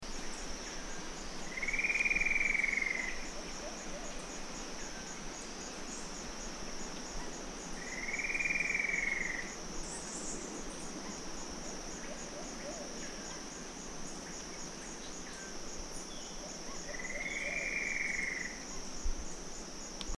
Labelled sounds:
Spot-backed Antwren (Herpsilochmus dorsimaculatus)
- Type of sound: song
- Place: Saracá Taquera National Forest, State of Pará, Brazil
- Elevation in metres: 170
- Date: 2020-10-22 08:30